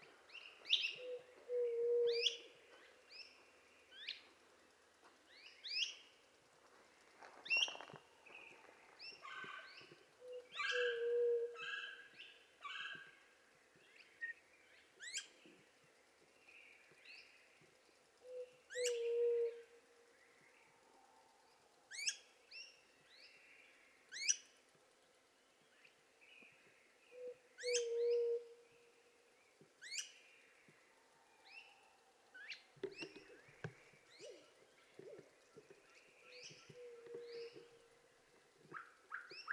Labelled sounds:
Nutting's Flycatcher (Myiarchus nuttingi)
- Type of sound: dawn song